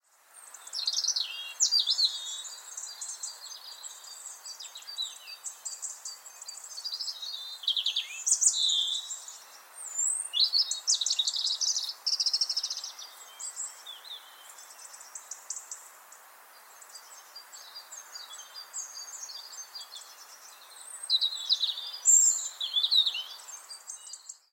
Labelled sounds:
European Robin (Erithacus rubecula)
- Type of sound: song
- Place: Estuário do Âncora, Caminha, Viana do Castelo, Portugal
- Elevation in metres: 0
- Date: 2022-02-28 18:41